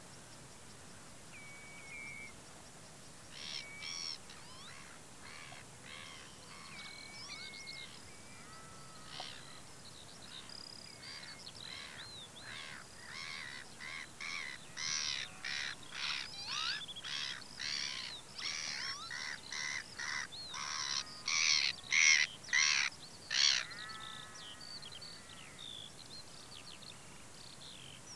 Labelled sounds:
Black-headed Gull (Chroicocephalus ridibundus)
- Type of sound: flight call
- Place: Coddstown, Wexford, County Wexford, Ireland
- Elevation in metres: 0
- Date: 2022-05-07 07:30